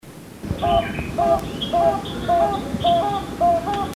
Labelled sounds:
Toucan Barbet (Semnornis ramphastinus)
- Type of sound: duet
- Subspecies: ramphastinus
- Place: Pichincha: turnoff to Mindo, Ecuador
- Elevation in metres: 1700
- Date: 1991-03-27 6:55